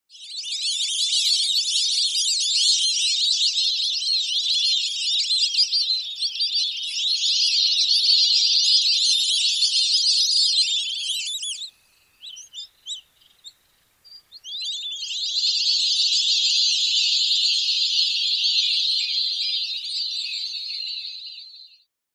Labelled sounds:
White-faced Whistling Duck (Dendrocygna viduata)
- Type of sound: song
- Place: Lascano, departamento de Rocha, Uruguay
- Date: 2004-09-19
- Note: A big flock take off from the ground and flight around